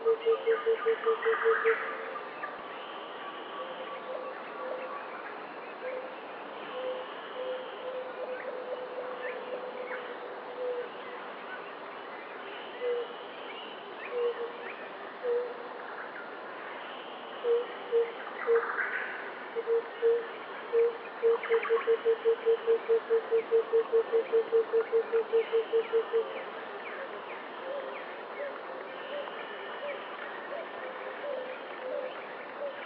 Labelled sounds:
Tambourine Dove (Turtur tympanistria)
- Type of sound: song